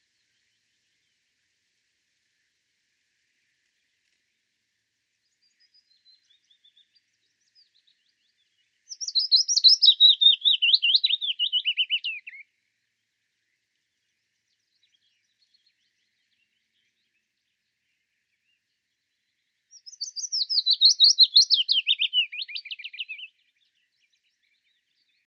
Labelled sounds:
Willow Warbler (Phylloscopus trochilus)
- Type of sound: song